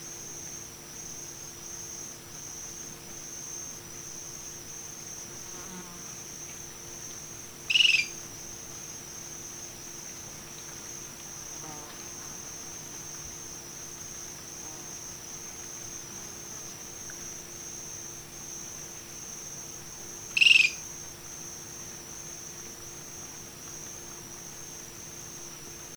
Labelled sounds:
Cinnamon-breasted Tody-Tyrant (Hemitriccus cinnamomeipectus)
- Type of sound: song